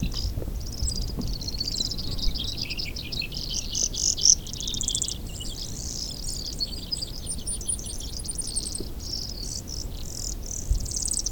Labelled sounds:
Brewer's Sparrow (Spizella breweri)
- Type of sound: song
- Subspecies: breweri
- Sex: male
- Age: adult
- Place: Sabino Canyon Recreation Area, Pima County, Arizona, United States
- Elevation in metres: 850
- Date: 2023-04-01 08:30
- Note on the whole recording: Group singing from mesquite scrub. Trimmed and normalized. One bird started singing, and others flew in nearby and joined in the vocalization